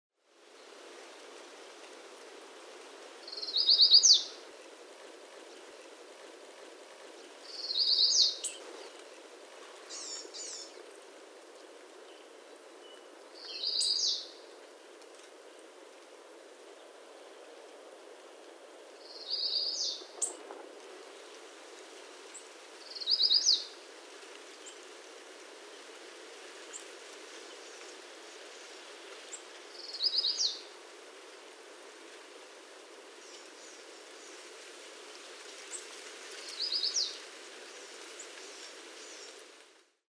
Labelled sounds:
Colima Warbler (Leiothlypis crissalis)
- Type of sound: call, song
- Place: Boot Springs, Big Bend National Park, Brewster Co., Texas, United States
- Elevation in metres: 1500
- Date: 2011-06-22 11:54